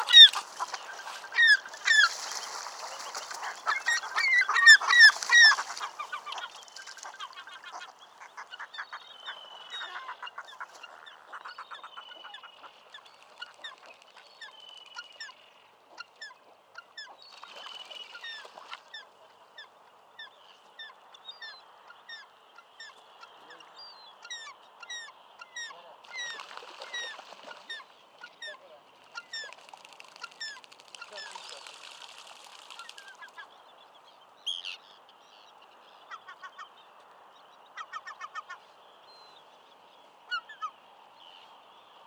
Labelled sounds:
Glaucous Gull (Larus hyperboreus)
- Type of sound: call, flight call, song
- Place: Grundarfjörður, Iceland
- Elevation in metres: 0
- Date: 2018-07-17 22:00